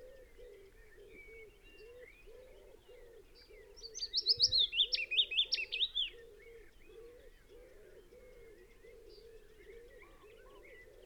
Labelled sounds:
Willow Warbler (Phylloscopus trochilus)
- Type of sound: song